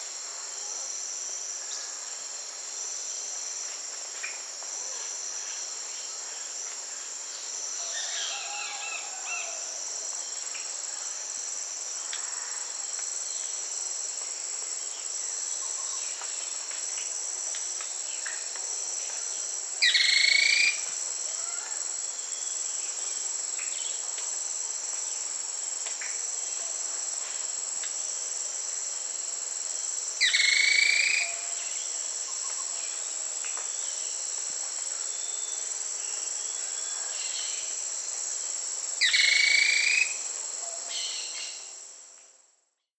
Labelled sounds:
Johannes's Tody-Tyrant (Hemitriccus iohannis)
- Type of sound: song